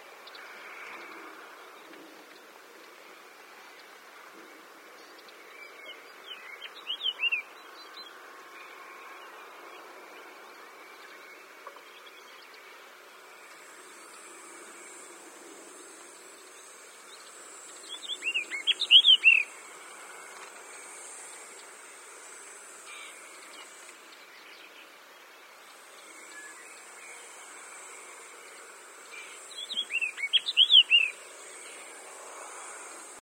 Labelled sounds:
Common Rock Thrush (Monticola saxatilis)
- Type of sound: song